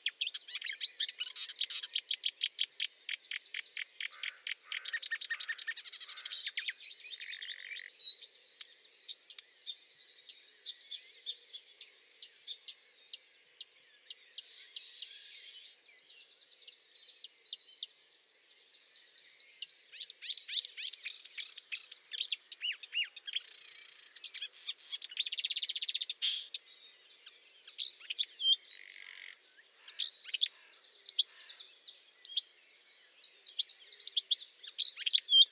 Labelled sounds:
Marsh Warbler (Acrocephalus palustris)
- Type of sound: song